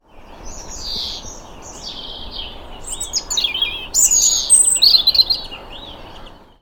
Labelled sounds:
European Greenfinch (Chloris chloris)
- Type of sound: song
- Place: Arrondissement de Saint-Brieuc (near Guerlédan), Côtes-d'Armor, Bretagne, France
- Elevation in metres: 130
- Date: 2022-02-19 10:30